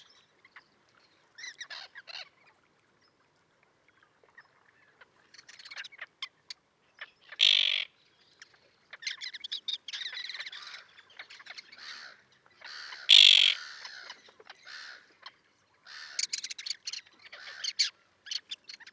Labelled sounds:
Common Tern (Sterna hirundo)
- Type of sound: alarm call